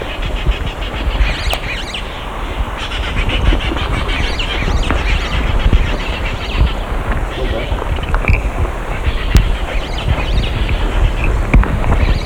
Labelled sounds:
Dwarf Jay (Cyanolyca nanus)
- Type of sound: call
- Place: La Cumbre, Oaxaca, Mexico
- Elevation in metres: 2800
- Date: 1995-03-03
- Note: Group of three